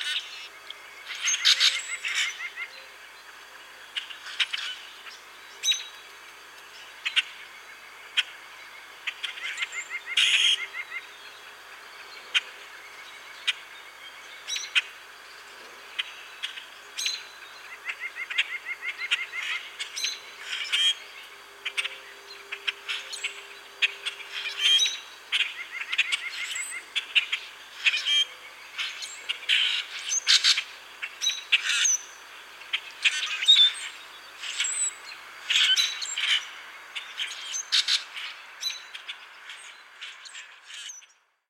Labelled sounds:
Common Grackle (Quiscalus quiscula)